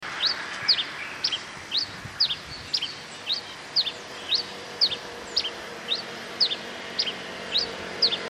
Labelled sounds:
Grey Pileated Finch (Coryphospingus pileatus)
- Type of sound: song
- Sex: male
- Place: Viçosa, Minas Gerais, Brazil
- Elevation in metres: 800
- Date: 2012-10-30 13:30